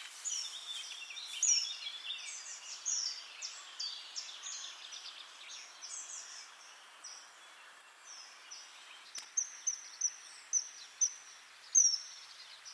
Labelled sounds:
Common Kingfisher (Alcedo atthis)